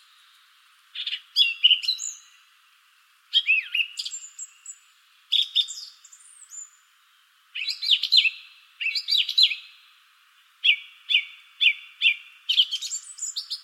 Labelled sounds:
Song Thrush (Turdus philomelos)
- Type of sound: song